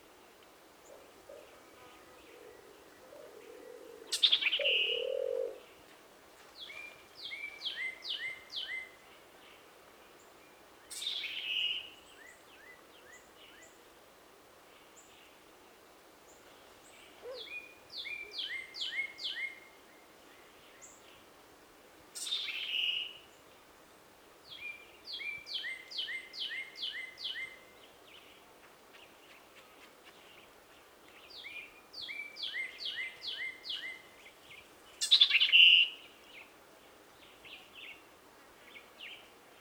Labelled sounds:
White-eyed Vireo (Vireo griseus)
- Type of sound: song